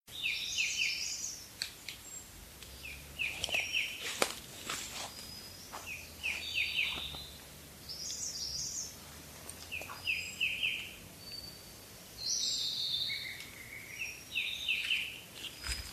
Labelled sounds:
Blyth's Shrike-babbler (Pteruthius aeralatus)
- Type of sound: song
- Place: Doi Inthanon National Park, Thailand
- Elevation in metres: 1000
- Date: 2017-01-15 12:00
- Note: Hello, I would like to know the species that are heard. Thank you